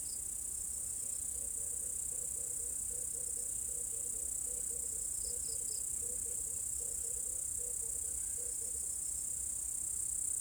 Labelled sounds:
Red Collared Dove (Streptopelia tranquebarica)
- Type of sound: song
- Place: Nayang wetlands, Haikou, Hainan, China
- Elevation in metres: 10
- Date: 2023-06-10 18:00